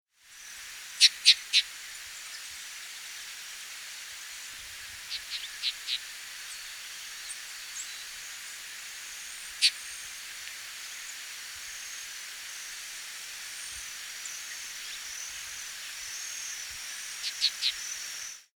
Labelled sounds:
Brown-chested Martin (Progne tapera)
- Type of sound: call, call flight
- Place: Padre Island near Cumaceba lodge, Loreto, Peru
- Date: 2010-07-30 6:30